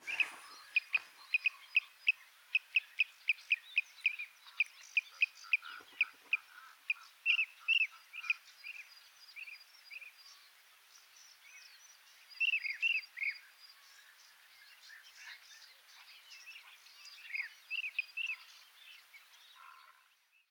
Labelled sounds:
Blue-cheeked Bee-eater (Merops persicus)
- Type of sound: call
- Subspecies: chrysocercus
- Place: Djoudj NP (Gainthe et Khar), Saint-Louis, Senegal
- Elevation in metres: 5
- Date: 2016-11-17 10:30